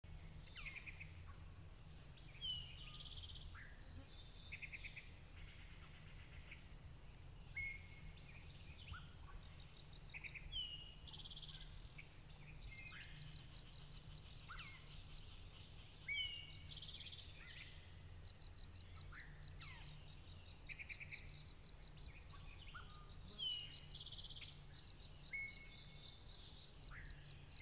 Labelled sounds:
Blue-winged Warbler (Vermivora cyanoptera)
- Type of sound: song
- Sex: male
- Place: Bankhead National Forest, FS 258, Winston County, Alabama, United States
- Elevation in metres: 260
- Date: 2017-05-29 08:30
- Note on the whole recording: No modification. Bird singing from oak tree along logging road in disturbed forest habitat